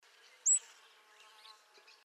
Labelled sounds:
Rufous-backed Thrush (Turdus rufopalliatus)
- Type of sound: flight call
- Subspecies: rufopalliatus
- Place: Minas Nuevas, Álamos, Sonora, Mexico
- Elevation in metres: 400
- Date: 2018-05-15 07:04